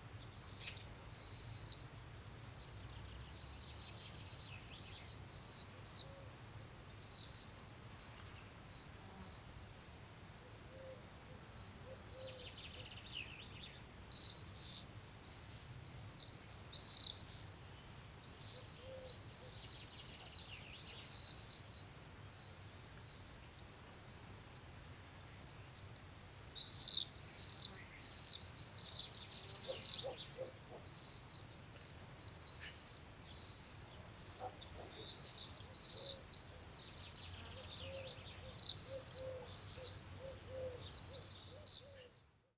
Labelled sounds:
Common Swift (Apus apus)